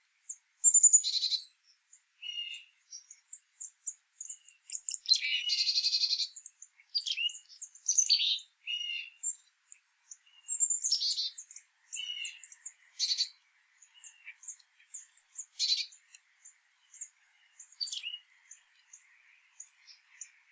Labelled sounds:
Carolina Chickadee (Poecile carolinensis)
- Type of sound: call, interaction calls
- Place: United States Balcones District Park, Austin, Travis, Texas, United States
- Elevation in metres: 200
- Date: 2013-02-16 10:30